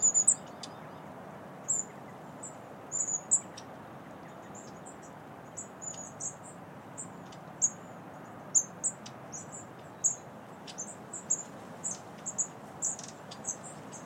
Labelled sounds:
Long-tailed Tit (Aegithalos caudatus)
- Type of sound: call